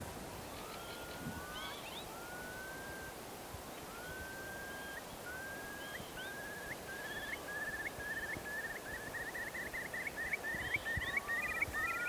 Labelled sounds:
Eurasian Curlew (Numenius arquata)
- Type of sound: song
- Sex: female, male
- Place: Åkerbäcken, Orrböle, Vännäs, Västerbotten County, Sweden
- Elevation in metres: 130
- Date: 2013-04-27 21:57
- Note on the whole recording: Three or four singing birds, probably both males and females in pairs, on some fields where two or three pairs usually breed. Almost dark, a nice spring evening